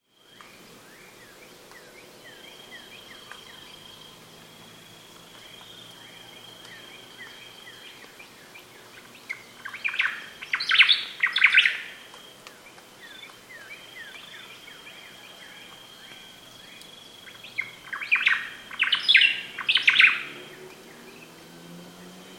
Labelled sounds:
Omao (Myadestes obscurus)